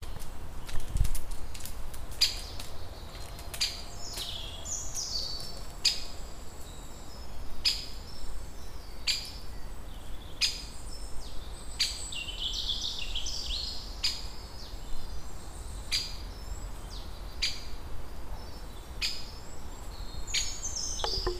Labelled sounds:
Great Spotted Woodpecker (Dendrocopos major)
- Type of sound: call, drumming
- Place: Guilers, Finistère, Bretagne, France
- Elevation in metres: 60
- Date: 2017-05-26 10:00